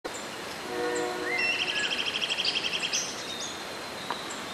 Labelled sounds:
Bran-colored Flycatcher (Myiophobus fasciatus)
- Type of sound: song
- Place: Juiz de Fora, Minas Gerais, Brazil
- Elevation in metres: 700
- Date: 2011-09-07 08:30